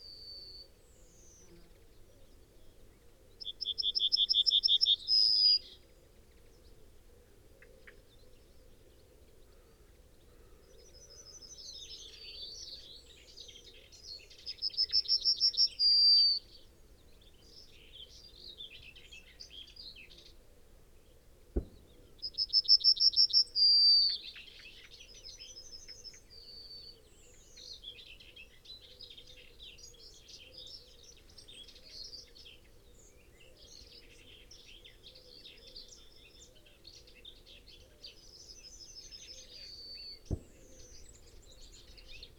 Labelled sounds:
Yellowhammer (Emberiza citrinella)
- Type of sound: song